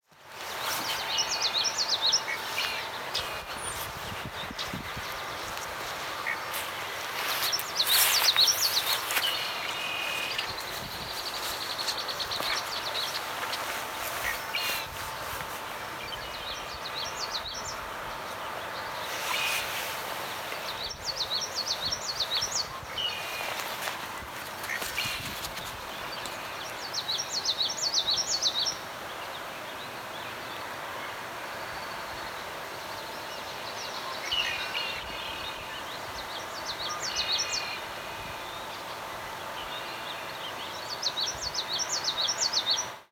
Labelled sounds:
Common Yellowthroat (Geothlypis trichas)
- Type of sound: song
- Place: Walden Ponds, Boulder County, Colorado, United States
- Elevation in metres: 1600
- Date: 2019-06-21 13:47
- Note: Natural vocalization from a cattail marsh